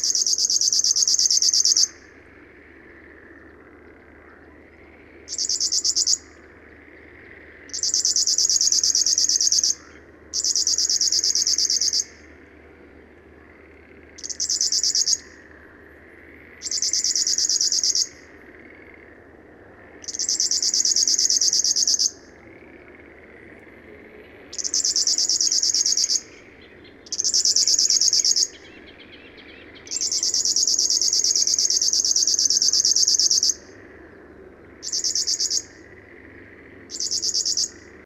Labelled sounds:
River Warbler (Locustella fluviatilis)
- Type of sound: song